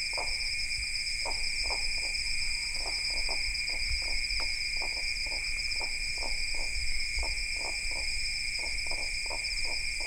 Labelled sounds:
Rote Boobook (Ninox rotiensis)
- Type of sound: song